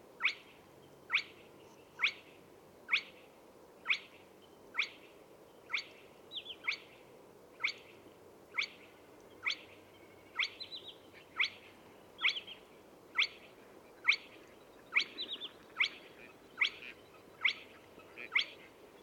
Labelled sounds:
Spotted Crake (Porzana porzana)
- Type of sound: song